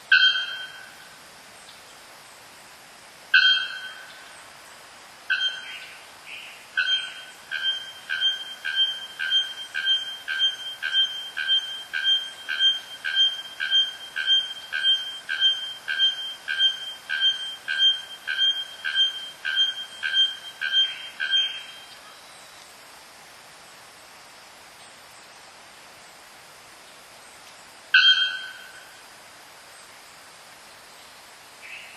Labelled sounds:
Bare-throated Bellbird (Procnias nudicollis)
- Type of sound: song